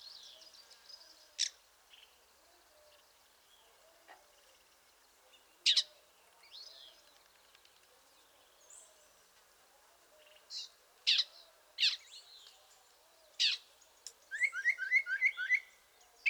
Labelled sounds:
Northern Mockingbird (Mimus polyglottos)